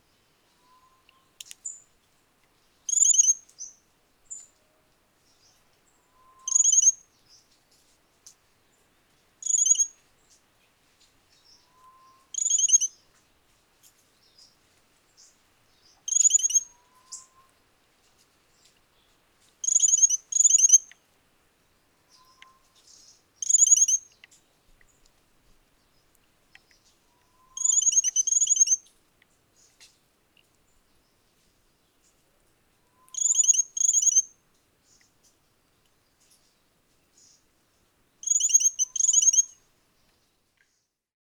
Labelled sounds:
Rufous Sibia (Heterophasia capistrata)
- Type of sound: call